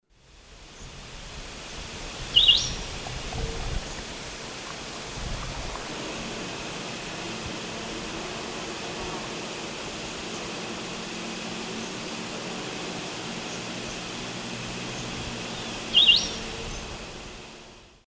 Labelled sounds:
Andean Tinamou (Nothoprocta pentlandii)
- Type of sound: song
- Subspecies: ambigua
- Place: Loja: W of Catamayo, Ecuador
- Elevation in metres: 1760